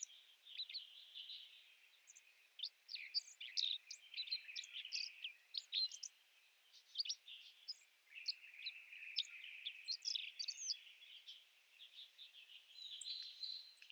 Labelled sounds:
Black-faced Bunting (Emberiza spodocephala)
- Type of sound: subsong